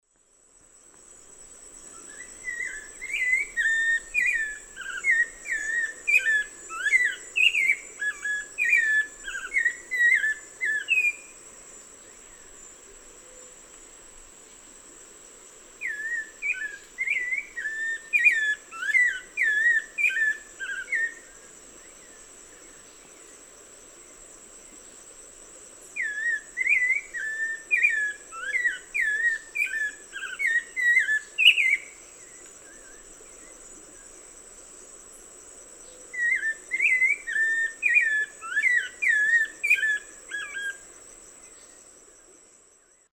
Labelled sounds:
Ecuadorian Thrush (Turdus maculirostris)
- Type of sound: song
- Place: Manabí: Río Ayampe, Ecuador
- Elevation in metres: 50